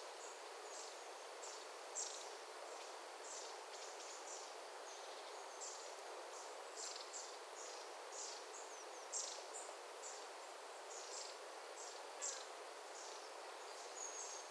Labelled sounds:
Long-tailed Tit (Aegithalos caudatus)
- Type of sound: call